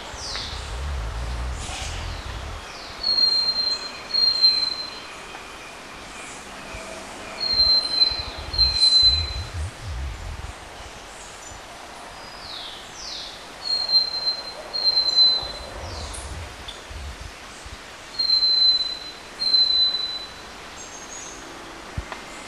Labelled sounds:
Southern Nightingale-Wren (Microcerculus marginatus)
- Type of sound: song